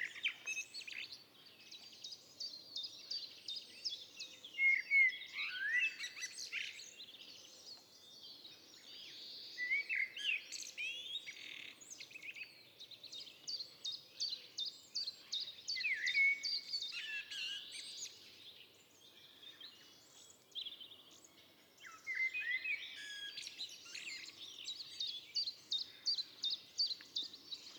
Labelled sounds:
Common Blackbird (Turdus merula)
- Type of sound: song